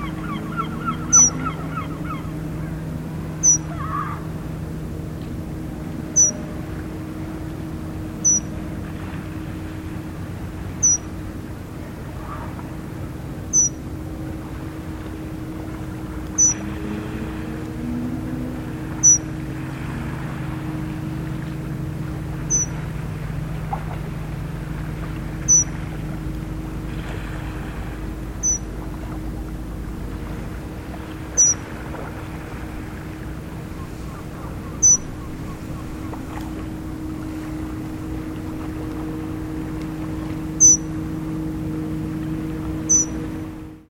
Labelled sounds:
Dunnock (Prunella modularis)
- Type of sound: call